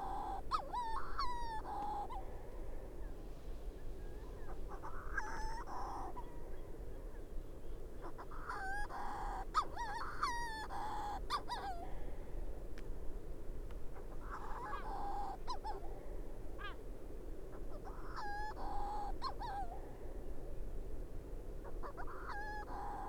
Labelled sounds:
Manx Shearwater (Puffinus puffinus)